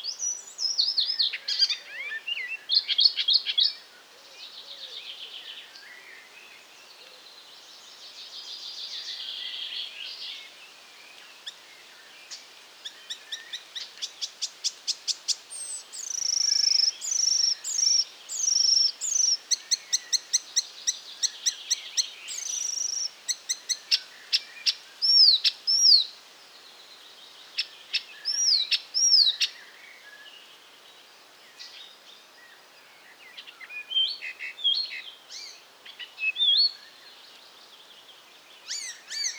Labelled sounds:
Icterine Warbler (Hippolais icterina)
- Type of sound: song